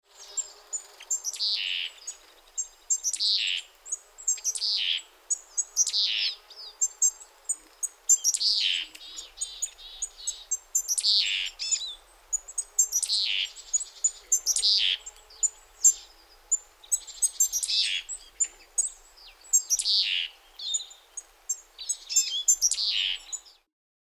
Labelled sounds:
Willow Tit (Poecile montanus)
- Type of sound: call
- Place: Gmina Lipowiec Kościelny, mławski, mazowieckie, Poland
- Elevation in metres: 160
- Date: 2017-03-09 09:00